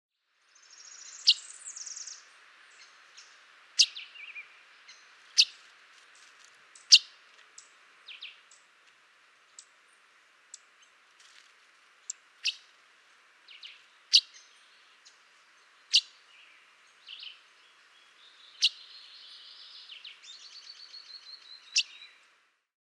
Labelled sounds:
Red Tanager (Piranga flava)
- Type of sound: call
- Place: Calilegua NP, Jujuy, Argentina
- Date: 2013-10-21 08:00